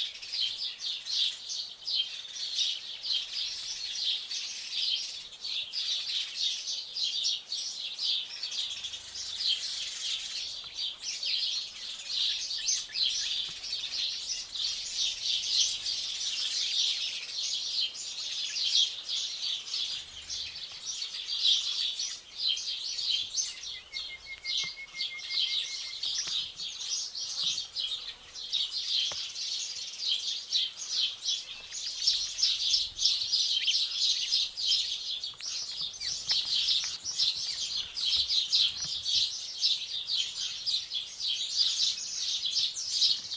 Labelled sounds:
House Sparrow (Passer domesticus)